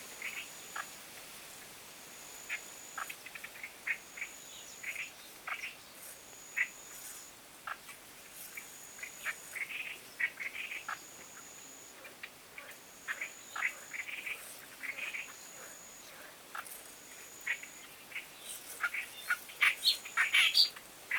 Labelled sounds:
Clamorous Reed Warbler (Acrocephalus stentoreus)
- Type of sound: song